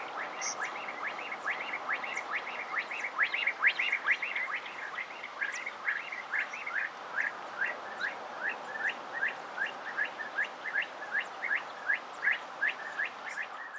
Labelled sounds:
Stone Partridge (Ptilopachus petrosus)
- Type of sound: song